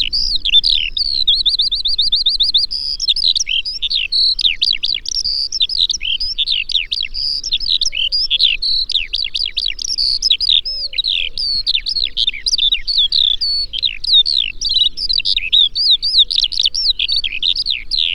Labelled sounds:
Eurasian Skylark (Alauda arvensis)
- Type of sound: song